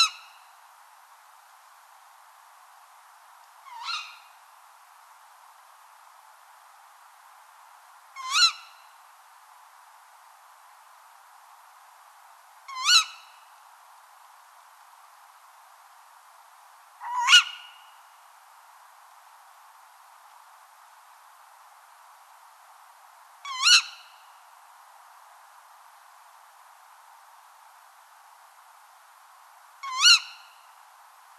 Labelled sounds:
Tawny Owl (Strix aluco)
- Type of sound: call